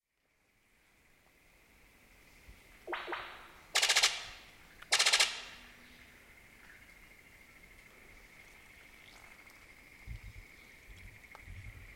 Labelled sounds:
Brown Sicklebill (Epimachus meyeri)
- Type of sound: call
- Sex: male
- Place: Rondon Ridge, Mount Hagen, Dei District, Western Highlands Province, Papua New Guinea
- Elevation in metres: 1600
- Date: 2017-08-11 07:00
- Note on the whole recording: This upload could equally have been filed under Black Sicklebill. Several males of each species in area, calling at regular intervals. Quite often, one species calling would immediately initiate the other to call. Also perched King-of-Saxony calling faintly several times as well, first at 0:15. After a muddy hour trekking steeply uphill in the dark, getting here and listening to the sicklebills calling at dawn was undoubtedly one of the highlights of nearly four weeks in PNG